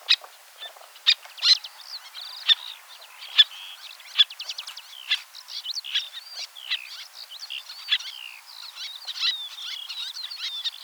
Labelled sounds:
Little Tern (Sternula albifrons)
- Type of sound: call, flight call
- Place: Saintes-Maries-de-la-Mer, Bouches-du-Rhône, Provence-Alpes-Côte d'Azur, France
- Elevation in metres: 0
- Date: 2017-05-26 20:00